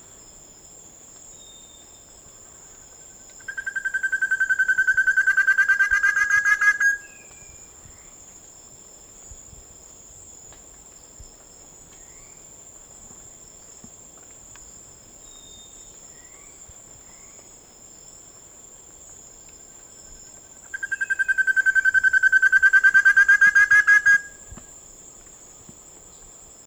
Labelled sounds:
Black-headed Antthrush (Formicarius nigricapillus)
- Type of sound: song